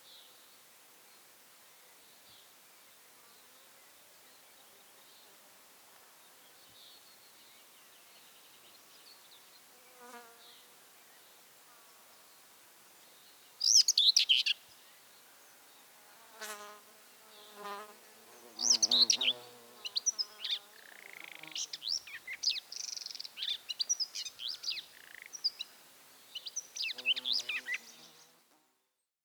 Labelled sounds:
Common Whitethroat (Curruca communis)
- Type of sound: song